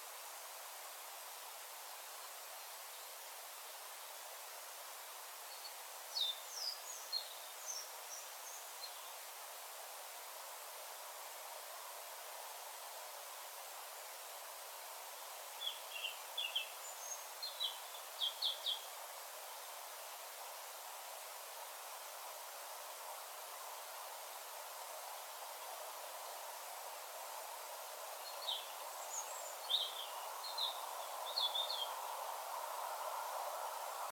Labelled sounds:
European Robin (Erithacus rubecula)
- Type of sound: song